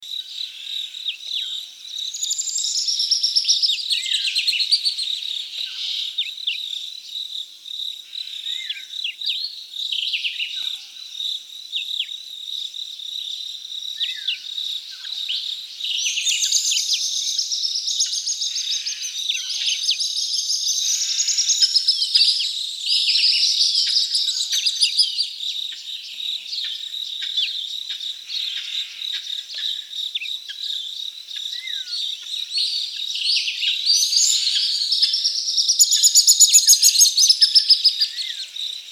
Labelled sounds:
Alpine Swift (Tachymarptis melba)
- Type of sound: flight call
- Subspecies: africanus
- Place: Ebb & Flo area, Wilderness National Park, South Cape DC, Western Cape, South Africa
- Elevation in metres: 20
- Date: 2019-11-15 17:58
- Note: Calling near where presumably nesting, in large recess in cliff face